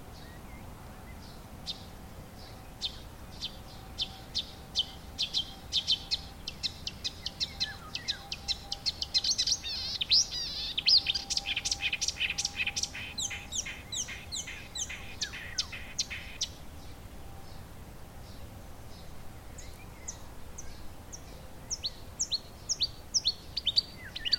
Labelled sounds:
Marsh Warbler (Acrocephalus palustris)